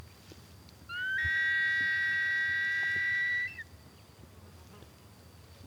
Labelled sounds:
Chaco Eagle (Buteogallus coronatus)
- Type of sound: alarm call
- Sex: female
- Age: adult
- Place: Cruzeiro da Fortaleza, Minas Gerais, Brazil
- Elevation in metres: 1100
- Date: 2023-05-27 13:30